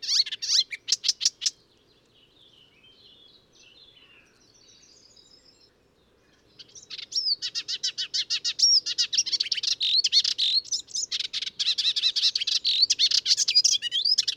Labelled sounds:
Melodious Warbler (Hippolais polyglotta)
- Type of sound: song